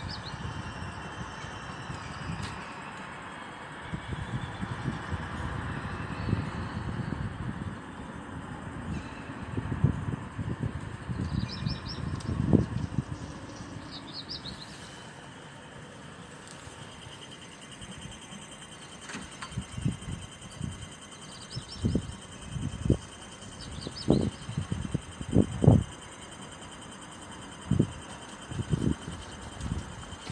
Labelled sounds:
Black Redstart (Phoenicurus ochruros)
- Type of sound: song